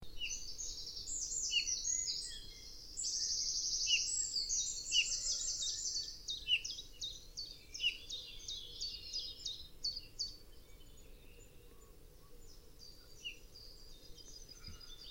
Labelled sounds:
Eurasian Bullfinch (Pyrrhula pyrrhula)
- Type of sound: call
- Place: Great Britain, Northumberland, England, United Kingdom
- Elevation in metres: 80
- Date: 2021-05-17 06:20